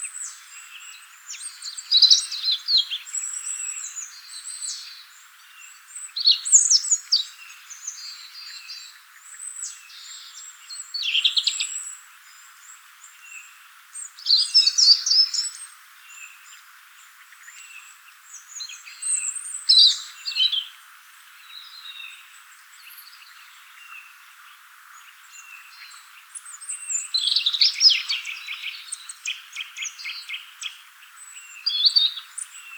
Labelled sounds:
European Robin (Erithacus rubecula)
- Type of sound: song